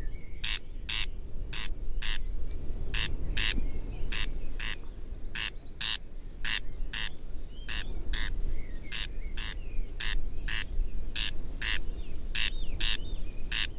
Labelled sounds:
Corn Crake (Crex crex)
- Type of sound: song